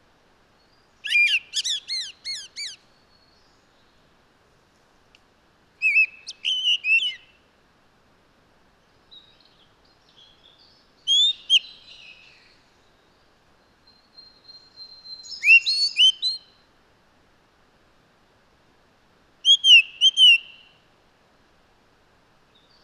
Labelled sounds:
Grey-winged Blackbird (Turdus boulboul)
- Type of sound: song